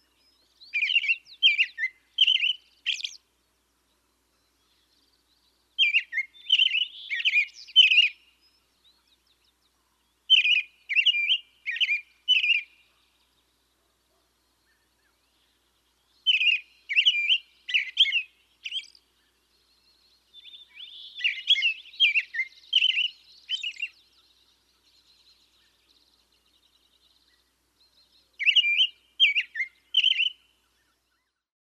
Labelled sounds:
American Robin (Turdus migratorius)
- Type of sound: song